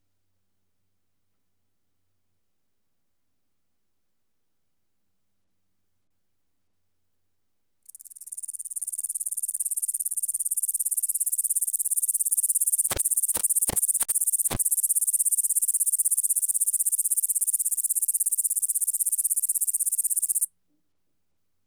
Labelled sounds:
Upland Green Bush-cricket (Tettigonia cantans)
- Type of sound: calling song